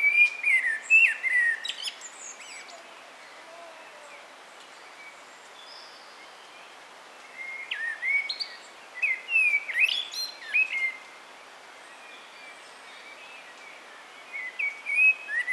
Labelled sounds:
Common Blackbird (Turdus merula)
- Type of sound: song